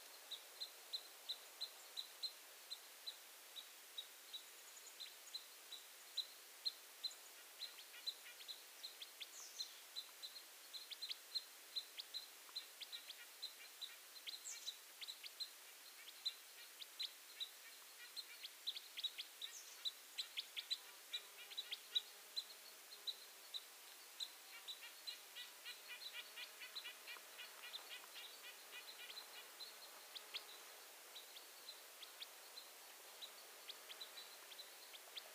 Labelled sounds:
Red Crossbill (Loxia curvirostra)